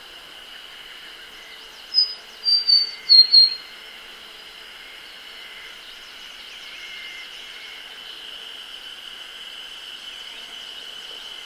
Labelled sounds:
Large-billed Leaf Warbler (Phylloscopus magnirostris)
- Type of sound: song